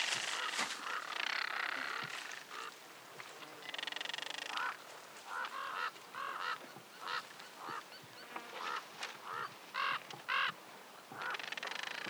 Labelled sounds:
Northern Raven (Corvus corax)
- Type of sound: call